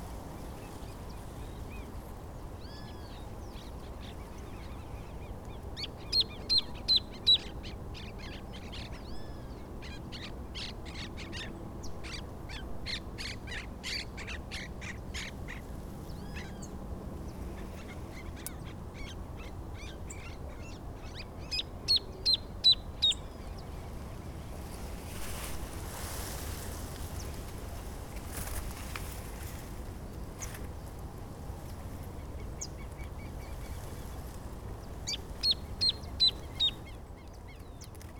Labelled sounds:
Freckle-breasted Thornbird (Phacellodomus striaticollis)
- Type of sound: song